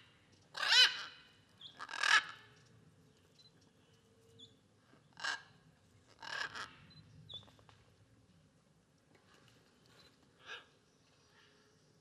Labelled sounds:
Military Macaw (Ara militaris)
- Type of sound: call